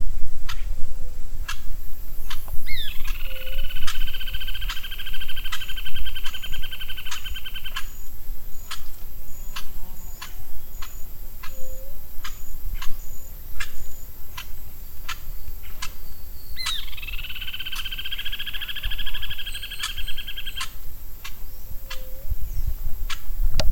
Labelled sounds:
Black-crested Antshrike (Sakesphorus canadensis)
- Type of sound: call
- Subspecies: canadensis
- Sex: female
- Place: Route de Guatemala (Kourou), French Guiana
- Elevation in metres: 0
- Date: 2013-06-19 08:30